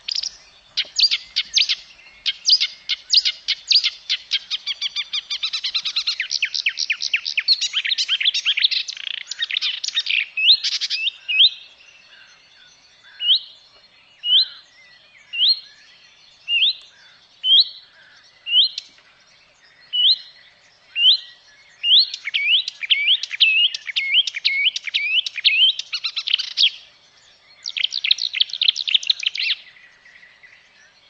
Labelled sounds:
Marsh Warbler (Acrocephalus palustris)
- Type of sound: song